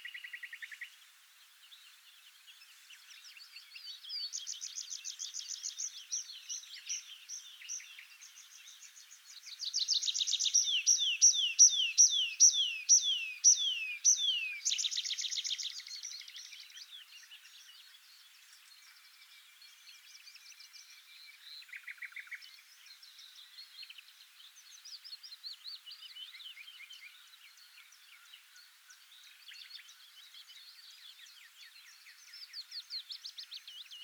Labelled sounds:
Tree Pipit (Anthus trivialis)
- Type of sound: song